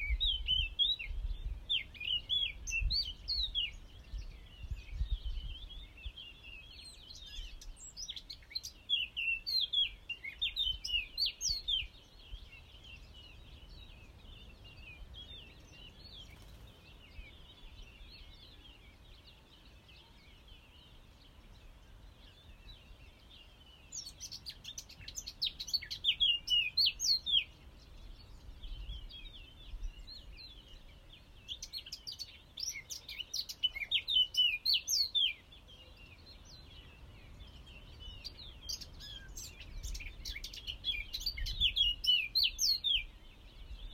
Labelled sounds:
Eurasian Blackcap (Sylvia atricapilla)
- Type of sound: song